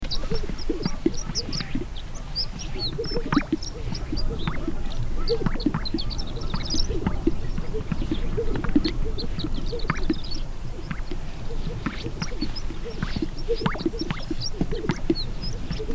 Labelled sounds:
Sage Grouse (Centrocercus urophasianus)
- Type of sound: song
- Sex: male
- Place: Grouse lek, Jackson County, Colorado, United States
- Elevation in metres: 2600
- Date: 2015-04-25 05:36